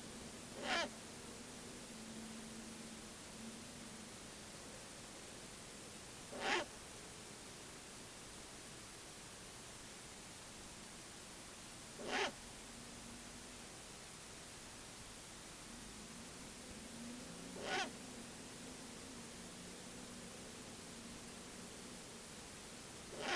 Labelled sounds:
Ural Owl (Strix uralensis)